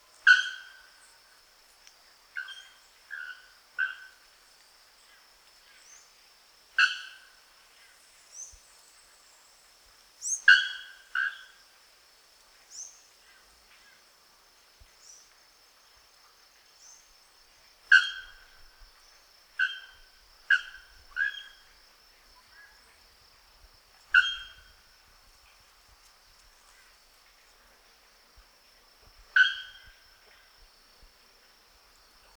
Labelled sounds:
Bare-throated Bellbird (Procnias nudicollis)
- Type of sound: song